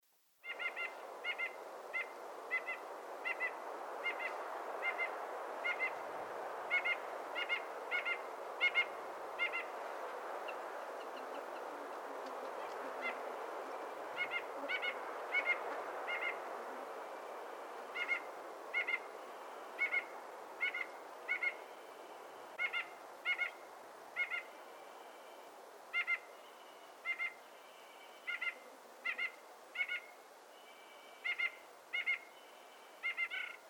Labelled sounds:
White-breasted Nuthatch (Sitta carolinensis)
- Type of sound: call
- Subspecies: tenuissima
- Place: Haiwee Pass, Inyo, California, United States
- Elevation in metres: 2100
- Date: 2000-06-15 11:15